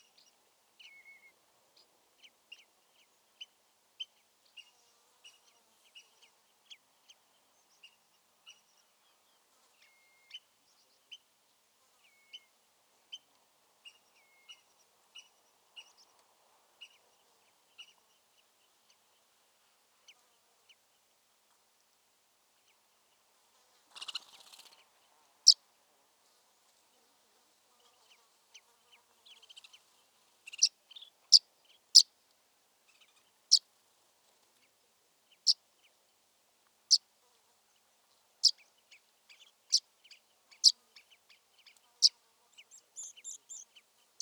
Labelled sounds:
Snow Bunting (Plectrophenax nivalis)